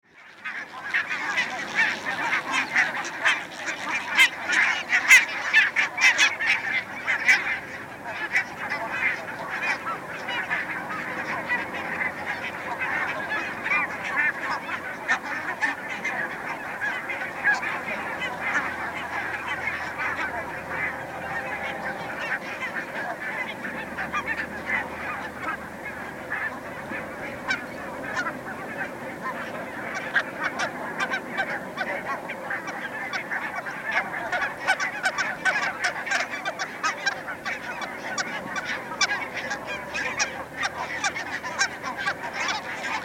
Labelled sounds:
Barnacle Goose (Branta leucopsis)
- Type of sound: call, flight call
- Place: Margrethe Kog, Ribe, Tønder Municipality, Region of Southern Denmark, Denmark
- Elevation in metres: 0
- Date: 2019-04-06 16:30
- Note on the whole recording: A large flock 'talking' while fouraging. Mainly the displaying males are heard. A White-tailed Sea Eagle comes near and the lot lifts off during very loud noise, also from the wings. About 25.000 Barnacle Geese are wintering in the Danish Waddensea marsh and are still there in March-April